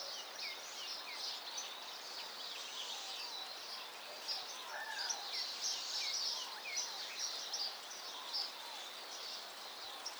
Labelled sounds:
Scott's Oriole (Icterus parisorum)
- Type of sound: song